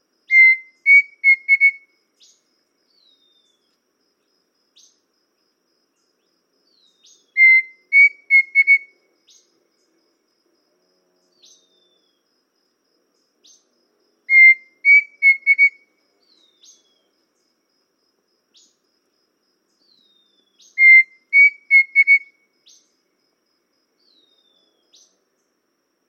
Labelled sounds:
Pavonine Cuckoo (Dromococcyx pavoninus)
- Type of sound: song